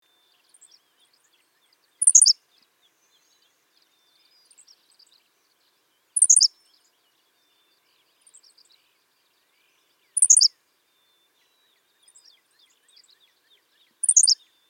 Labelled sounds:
Henslow's Sparrow (Centronyx henslowii)
- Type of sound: song
- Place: Richardson Nature Center, Hennepin, Minnesota, United States
- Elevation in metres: 280
- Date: 2013-05-20 06:05
- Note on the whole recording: A bird singing from a perch on dead grasses (Sorghastrum nutans, I believe) at the border of a prairie area. The bird was about 10m away from the microphone, mostly facing toward me. Overcast sky. Recorded with homemade parabolic reflector. Filtered low frequencies slightly